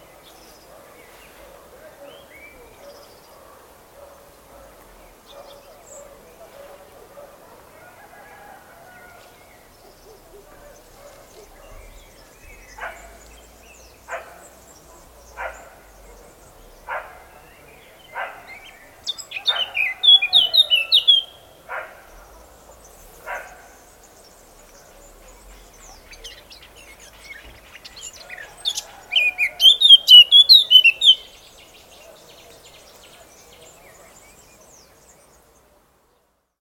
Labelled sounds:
Eurasian Blackcap (Sylvia atricapilla)
- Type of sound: song